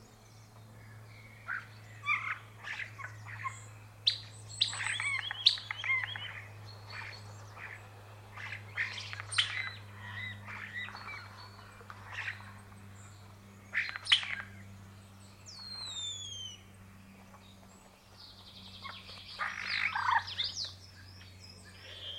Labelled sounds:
Common Starling (Sturnus vulgaris)
- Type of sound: song